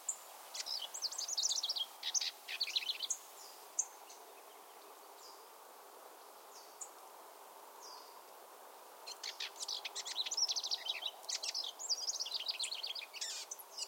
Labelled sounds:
House Wren (Troglodytes aedon)
- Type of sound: song